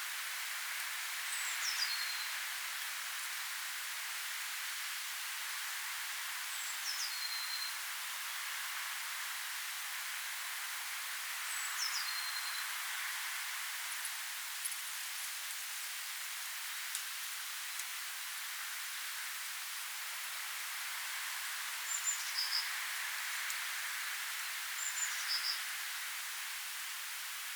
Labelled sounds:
Eurasian Blue Tit (Cyanistes caeruleus)
- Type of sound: song